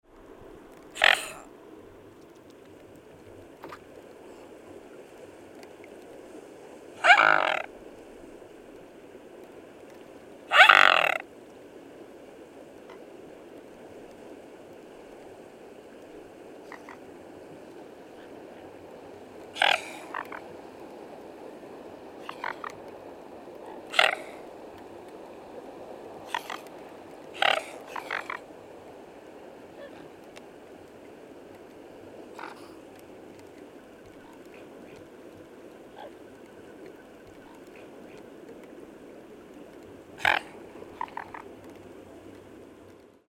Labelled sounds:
Mute Swan (Cygnus olor)
- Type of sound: call male and female
- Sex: female, male
- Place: Middle Vistula, Tarchomin, Warsaw, Poland
- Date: 2010-01-09 14:00
- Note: call of male from beginning, 2 and 3 voice on approaching female, in 20 sec two female, and after male and female in short “neck weaving dance”